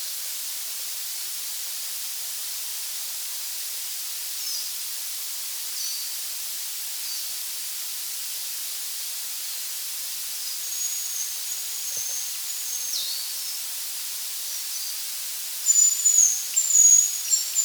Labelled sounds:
Hazel Grouse (Tetrastes bonasia)
- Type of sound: song